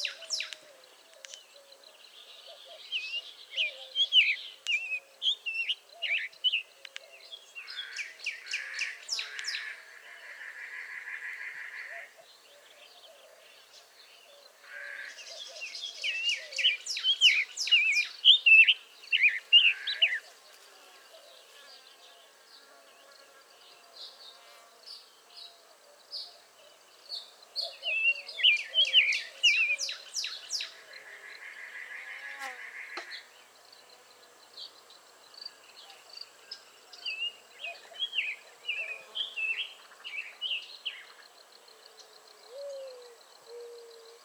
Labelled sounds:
Summer Tanager (Piranga rubra)
- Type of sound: song